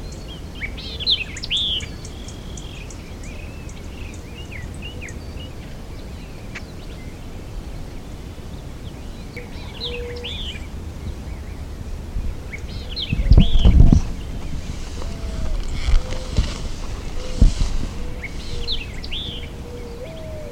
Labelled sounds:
White-eyed Vireo (Vireo griseus)
- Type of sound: song